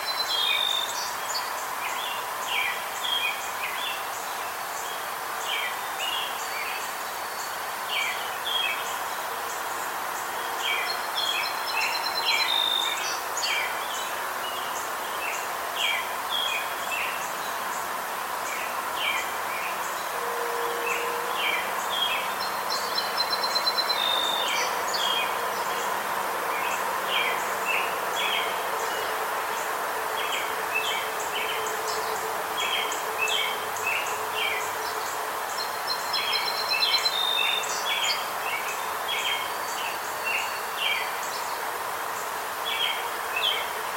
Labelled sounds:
Song Sparrow (Melospiza melodia)
- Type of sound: song